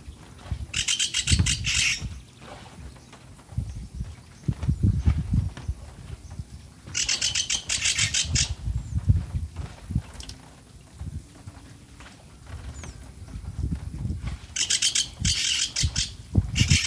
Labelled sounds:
Short-tailed Parrot (Graydidascalus brachyurus)
- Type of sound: alarm call